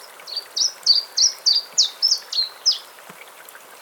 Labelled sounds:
Mountain Chiffchaff (Phylloscopus sindianus)
- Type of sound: song
- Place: Stepantsminda, Mtskheta-Mtianeti, Georgia
- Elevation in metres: 1900
- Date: 2023-05-14 14:00